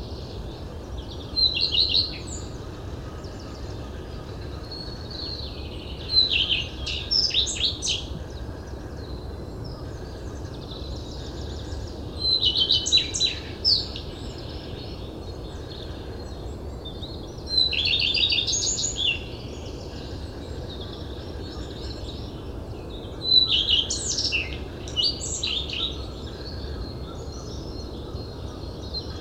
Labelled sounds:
Common Redstart (Phoenicurus phoenicurus)
- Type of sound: song